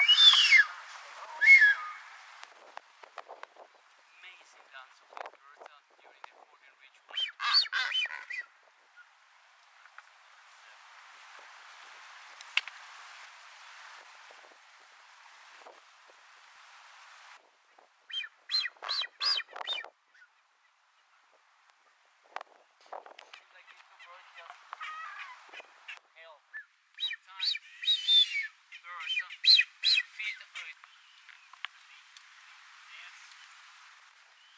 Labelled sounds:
Blue-footed Booby (Sula nebouxii)
- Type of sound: call
- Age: adult
- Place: Santa Rosa (near Seymour), Santa Cruz, Islas Galápagos, Ecuador
- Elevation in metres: 10
- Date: 2023-06-18 17:00
- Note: Calls from single individual perched on ground near nest